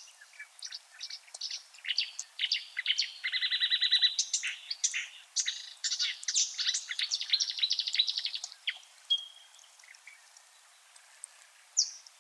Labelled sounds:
Marsh Warbler (Acrocephalus palustris)
- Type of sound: song